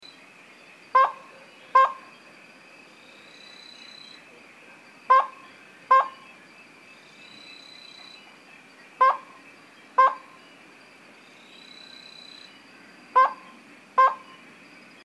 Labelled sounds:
Slaty-legged Crake (Rallina eurizonoides)
- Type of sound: call
- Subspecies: formosana
- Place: Shiding District, New Taipei City, Taiwan
- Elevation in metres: 380
- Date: 2012-05-05 21:59